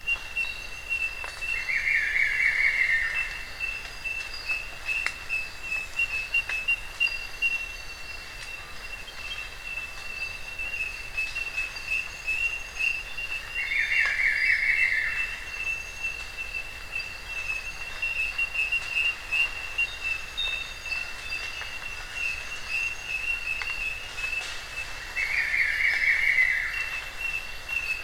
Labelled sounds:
Amazonian Barred Woodcreeper (Dendrocolaptes certhia)
- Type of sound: call
- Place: Rio Cristalino Jungle Lodge, Mato Grosso, Brazil
- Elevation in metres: 200
- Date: 2005-07-24 05:40
- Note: ID certainty 95%. (Archiv. tape 374 side A track 17 seq. A)